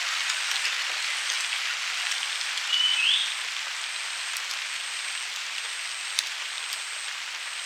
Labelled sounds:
Javan Black-capped Babbler (Pellorneum capistratum)
- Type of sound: call
- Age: adult
- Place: Girimulyo, Kabupaten Kulon Progo, Daerah Istimewa Yogyakarta, Indonesia
- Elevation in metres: 600
- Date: 2021-07-31 07:00
- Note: Zoom H5 + Zoom SGH-6 Shotgun Capsule. High pass filter 12 dB at 1000 hz, low pass filter 12 dB at 8000 hz, amplified to -3dB